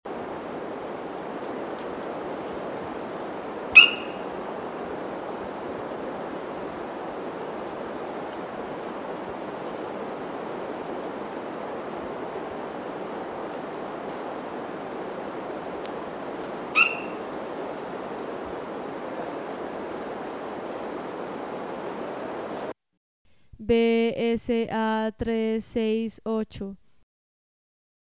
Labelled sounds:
Long-tailed Tapaculo (Scytalopus micropterus)
- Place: PNN Picachos, río Pato cuenca alta, Colombia
- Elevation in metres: 1300
- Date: 1997-11-01